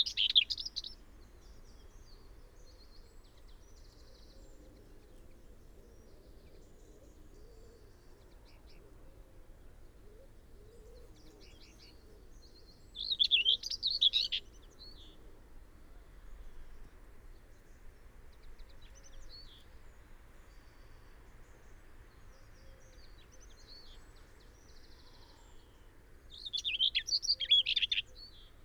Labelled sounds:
Common Whitethroat (Curruca communis)
- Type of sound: song